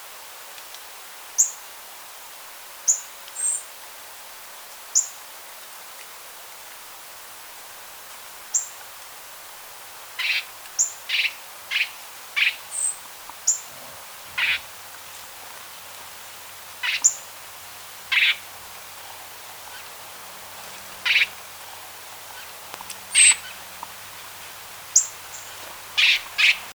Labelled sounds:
Bewick's Wren (Thryomanes bewickii)
- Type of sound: call